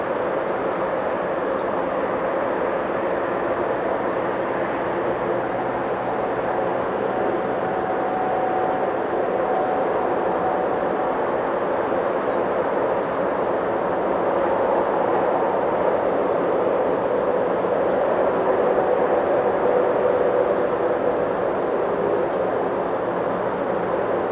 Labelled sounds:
Ortolan Bunting (Emberiza hortulana)
- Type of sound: nocturnal flight call
- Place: Saint-Rambert-d'Albon, Drôme, Auvergne-Rhône-Alpes, France
- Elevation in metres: 160
- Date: 2019-08-26 05:30